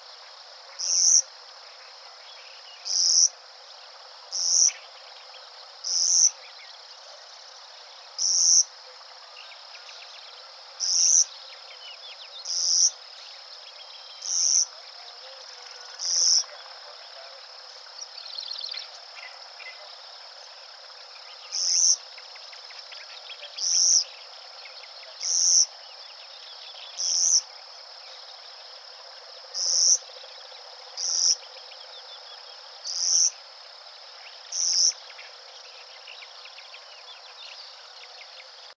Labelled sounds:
Baikal Bush Warbler (Locustella davidi)
- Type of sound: song